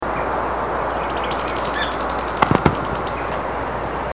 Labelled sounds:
Sharp-billed Treehunter (Heliobletus contaminatus)
- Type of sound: song
- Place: Itatiaia National Park - Agulhas Negras road, Brazil
- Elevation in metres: 1800
- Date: 2006-07-25 11:00
- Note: Answer to play back